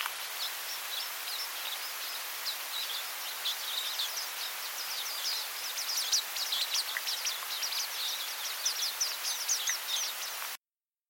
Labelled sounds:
Sinai Rosefinch (Carpodacus synoicus)
- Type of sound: call
- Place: Amram's Pillars, Israel
- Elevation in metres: 320
- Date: 2019-01-27 07:00